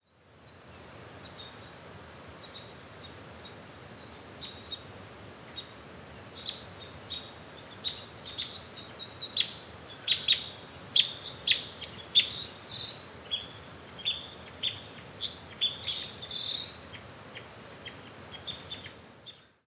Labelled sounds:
Parrot Crossbill (Loxia pytyopsittacus)
- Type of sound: flight call, song
- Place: Norum, Robertsfors Ö, Robertsfors Municipality, Västerbottens län, Sweden
- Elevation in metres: 0
- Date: 2023-10-17 13:30
- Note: SNR 39dB (ISO/ITU). Call type N21